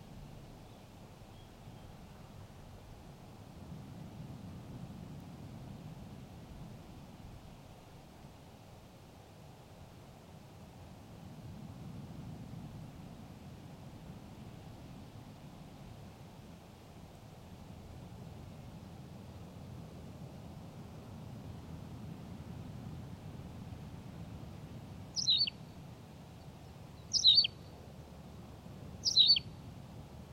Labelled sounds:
Tawny Pipit (Anthus campestris)
- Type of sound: song